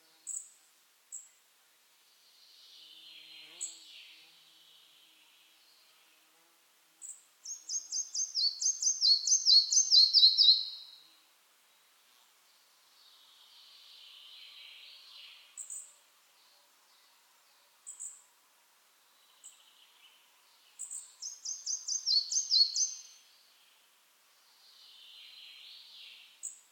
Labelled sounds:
Red-breasted Flycatcher (Ficedula parva)
- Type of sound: song